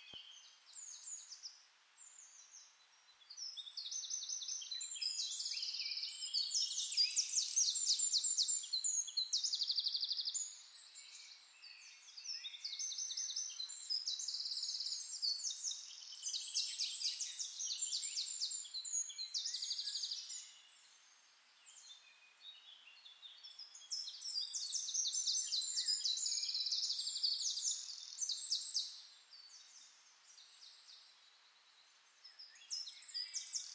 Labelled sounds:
Eurasian Wren (Troglodytes troglodytes)
- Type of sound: song